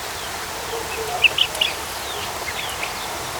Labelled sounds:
Japanese Quail (Coturnix japonica)
- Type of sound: flight call, nocturnal flight call
- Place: Kabansky District, Buryatiya Republits, Russian Federation
- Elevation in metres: 460
- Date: 2019-06-22 05:00